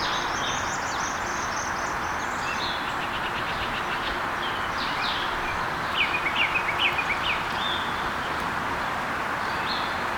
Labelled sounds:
Northern Parula (Setophaga americana)
- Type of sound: song